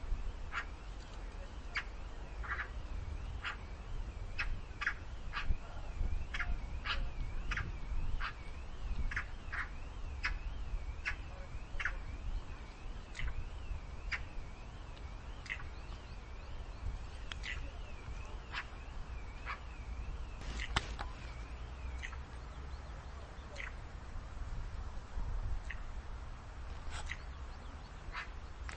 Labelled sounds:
Eurasian Magpie (Pica pica)
- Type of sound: song